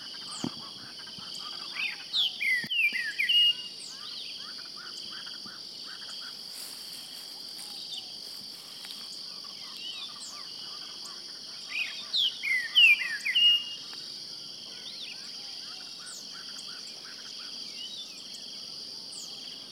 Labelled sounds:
Streaked Saltator (Saltator striatipectus)
- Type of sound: song